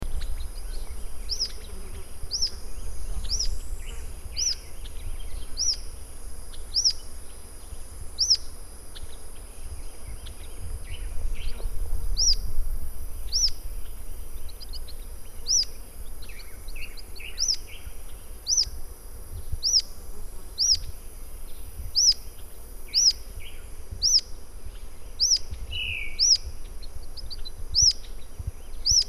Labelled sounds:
Rough-legged Tyrannulet (Phyllomyias burmeisteri)
- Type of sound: song
- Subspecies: burmeisteri
- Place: Forestal Belga (Cruce Caballero), San Pedro, Misiones, Argentina
- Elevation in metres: 420
- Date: 2019-10-13 10:00